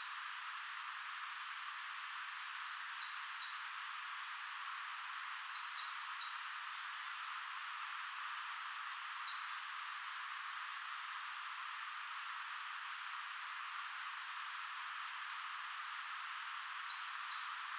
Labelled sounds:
Marsh Tit (Poecile palustris)
- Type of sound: call